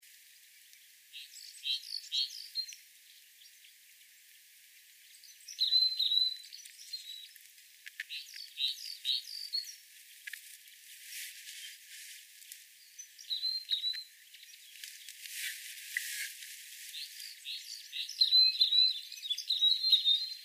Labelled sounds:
Red Crossbill (Loxia curvirostra)
- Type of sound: song
- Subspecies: curvirostra
- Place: Harwood Forest, Northumberland, United Kingdom
- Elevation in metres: 283
- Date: 2012-02-03 10:00